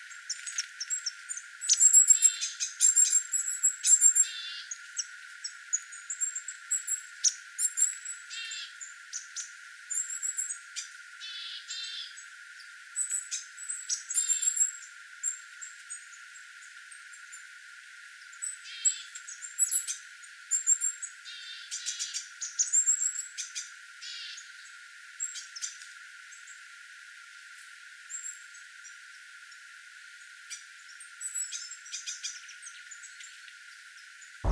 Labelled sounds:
Willow Tit (Poecile montanus)